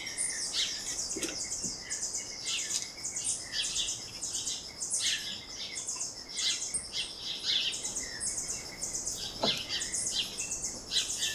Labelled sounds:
Glittering-throated Emerald (Chionomesa fimbriata)
- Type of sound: song